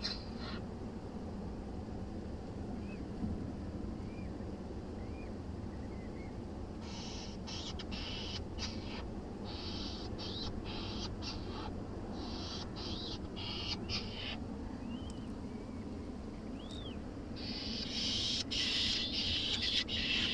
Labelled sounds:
Wedge-rumped Storm Petrel (Hydrobates tethys)